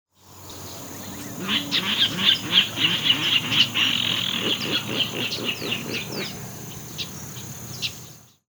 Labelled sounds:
Virginia Rail (Rallus limicola)
- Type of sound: call
- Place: Otay Lakes, San Diego Co., California, United States
- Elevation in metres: 140
- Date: 2020-09-06 05:54